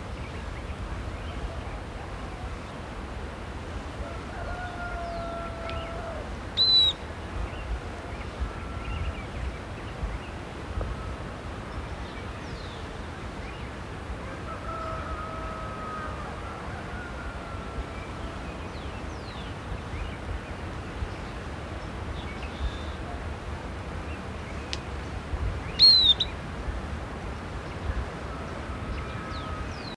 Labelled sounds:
Tumbes Pewee (Contopus punensis)
- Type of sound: call